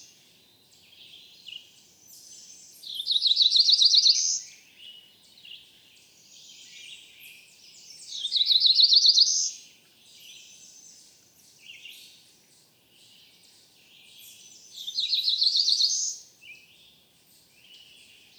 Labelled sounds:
Cerulean Warbler (Setophaga cerulea)
- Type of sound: song